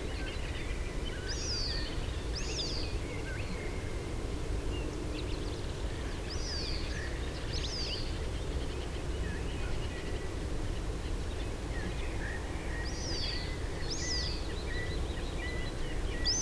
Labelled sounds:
Western Marsh Harrier (Circus aeruginosus)